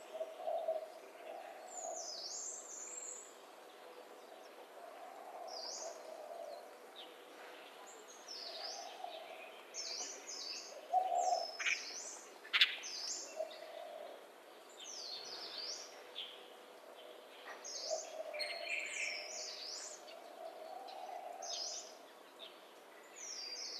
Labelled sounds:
Yellow-browed Warbler (Phylloscopus inornatus)